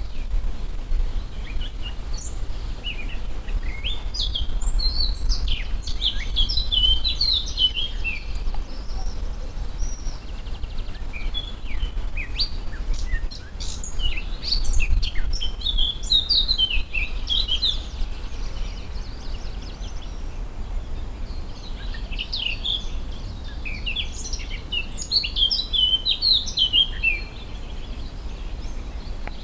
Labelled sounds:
Eurasian Blackcap (Sylvia atricapilla)
- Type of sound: song